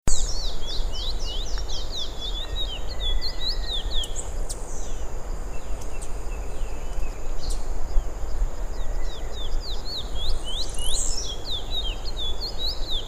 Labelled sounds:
Chestnut-bellied Seed Finch (Sporophila angolensis)
- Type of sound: song
- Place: Patria, Manu Road, Cusco, Peru
- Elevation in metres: 1000
- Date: 2011-11-05 11:40